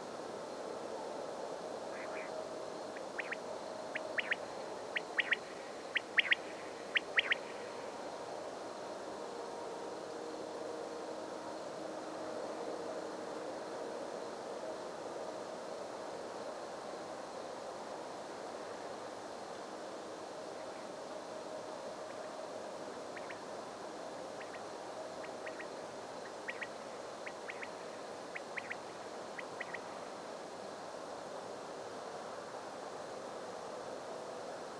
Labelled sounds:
Common Quail (Coturnix coturnix)
- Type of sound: nocturnal flight call